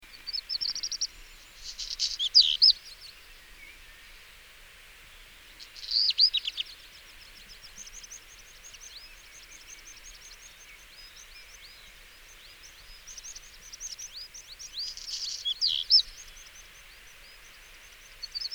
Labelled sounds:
Black Redstart (Phoenicurus ochruros)
- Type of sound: song
- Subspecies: gibraltariensis
- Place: Tarnawa Niżna, Bieszczady Mountains, Poland
- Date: 2011-04-01 9:40